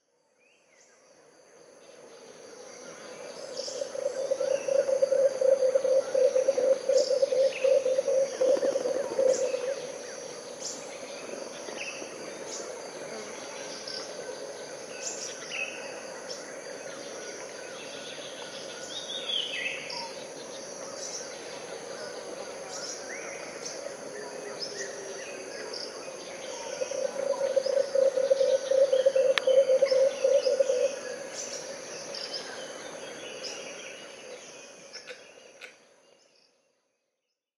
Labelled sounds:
Red Collared Dove (Streptopelia tranquebarica)
- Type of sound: song
- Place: Huai Kha Khaeng Wildlife Sanctuary, Nakhon Sawan, Thailand
- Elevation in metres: 220
- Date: 2014-07-16 08:00